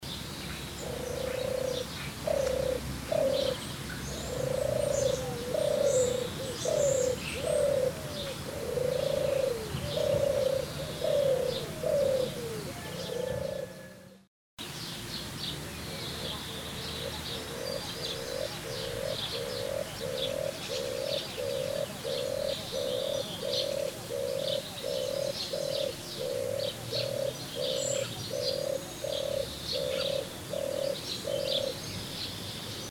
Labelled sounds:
European Turtle Dove (Streptopelia turtur)
- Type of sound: 2 song types
- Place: Nalliers, Pays de la Loire, France
- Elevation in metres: 10
- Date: 2010-07-23 16:45